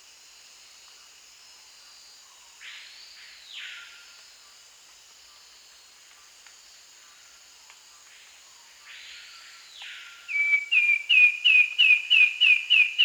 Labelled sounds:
Sooty Antbird (Percnostola fortis)
- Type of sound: song